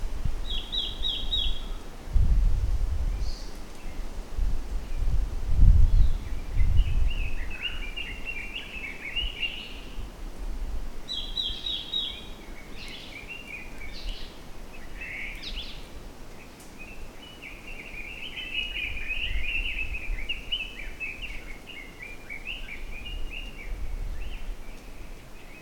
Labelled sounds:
Hawaii Elepaio (Chasiempis sandwichensis)
- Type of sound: call, song
- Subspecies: ridgwayi
- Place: Kipuka Ainahou, Pu'u O'o Trail, Hawaii County, Hawaii, United States
- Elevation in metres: 1800
- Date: 2015-06-12 11:00
- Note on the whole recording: Flycatching in Koa stand